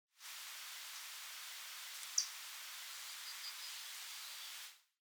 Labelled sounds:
Pine Bunting (Emberiza leucocephalos)
- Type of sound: call
- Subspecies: leucocephalos
- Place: Berel, Altai, Kazakhstan
- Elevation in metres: 1200
- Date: 2013-07-04 12:00
- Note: Call of male